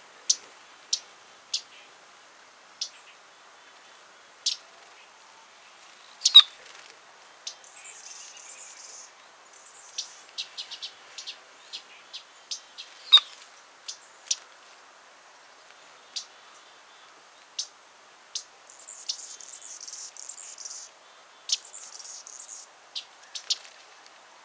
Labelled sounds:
Common Yellowthroat (Geothlypis trichas)
- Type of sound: call